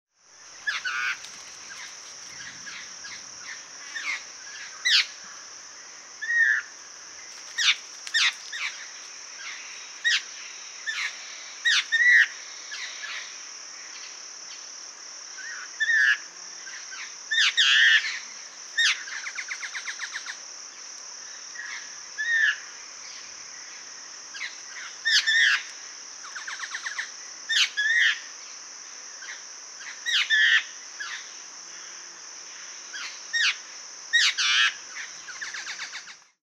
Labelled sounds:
Orange-billed Babbler (Argya rufescens)
- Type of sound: call
- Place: Kudawa area, Sri Lanka
- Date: 2016-03-29 15:00